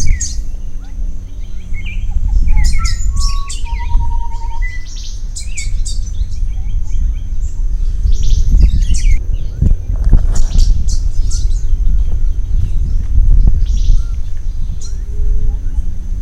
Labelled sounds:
Rufous-and-white Wren (Thryophilus rufalbus)